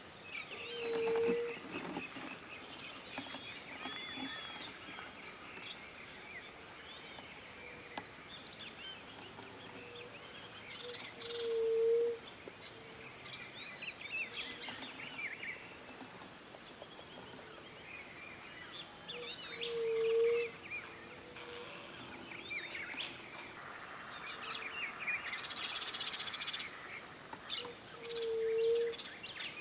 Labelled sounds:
White-tipped Dove (Leptotila verreauxi)
- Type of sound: song
- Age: adult
- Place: Condomínio Mansões do Araguaia - Nova Crixás, Goiás, Brazil
- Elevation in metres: 240
- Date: 2023-10-14 6:35
- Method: in the hand